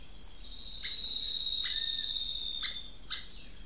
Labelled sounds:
Rufous-breasted Leaftosser (Sclerurus scansor)
- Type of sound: song
- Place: Bom Sucesso de Itararé, São Paulo, Brazil
- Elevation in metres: 950
- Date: 2019-11-29 09:00